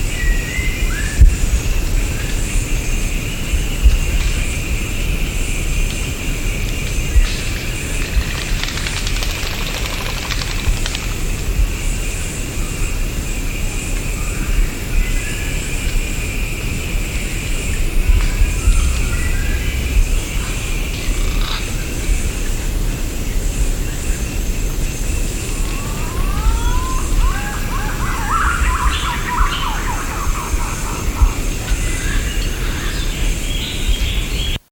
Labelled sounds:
Pink-necked Green Pigeon (Treron vernans)